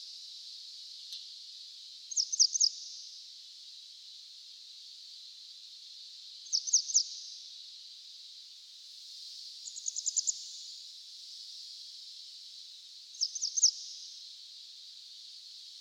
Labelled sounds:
Grey Wagtail (Motacilla cinerea)